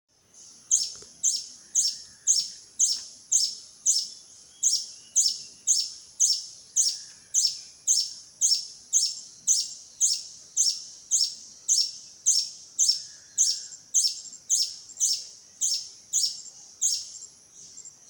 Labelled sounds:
Long-billed Hermit (Phaethornis longirostris)
- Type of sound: song
- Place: Pipeline Road, Soberania National Park, Panama
- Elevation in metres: 70
- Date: 2020-08-11 07:47
- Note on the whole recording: The focal hermit here is a different hermit from the one recorded in XC581989. The hermit that joins here at about 1:40 was the same bird as recorded in XC581989